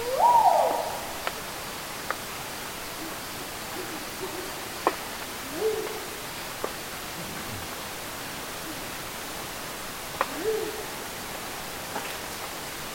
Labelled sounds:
African Wood Owl (Strix woodfordii)
- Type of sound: call